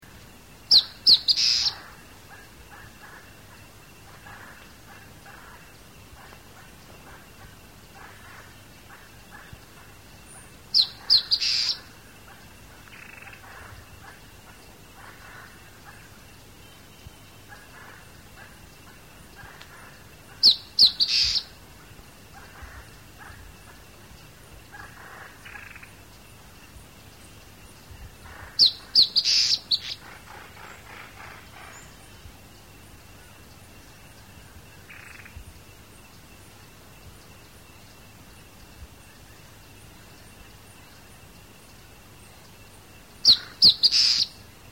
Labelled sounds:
Streak-headed Antbird (Drymophila striaticeps)
- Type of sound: song
- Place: Apa Apa, near Chulumani, La Paz, Bolivia
- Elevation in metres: 2000
- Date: 1999-08-08 7:14
- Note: Admin note:originally uploaded as Drymophila caudata caudata At 2300 m. LNS# 101901